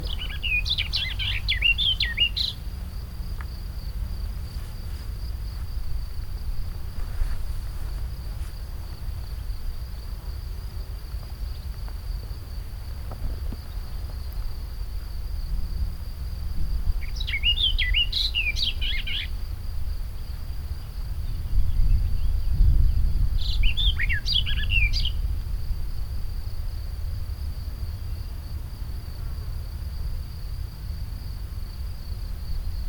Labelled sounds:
Barred Warbler (Curruca nisoria)
- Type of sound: song, subsong
- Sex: male
- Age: adult
- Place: Caprino Veronese, Province of Verona, Veneto, Italy
- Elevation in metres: 1300
- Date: 2023-06-18 10:40